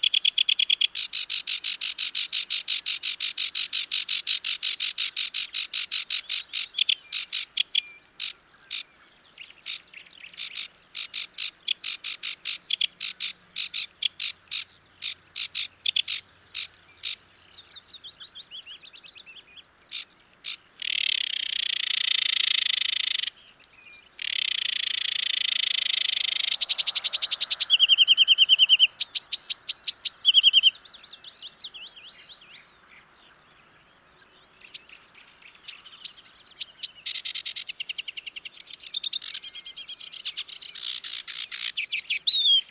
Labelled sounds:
Sedge Warbler (Acrocephalus schoenobaenus)
- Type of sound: song